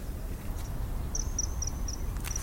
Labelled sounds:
Common Kingfisher (Alcedo atthis)
- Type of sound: alarm call
- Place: Estuário do Âncora, Caminha, Viana do Castelo, Portugal
- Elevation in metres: 0
- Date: 2021-12-12 10:09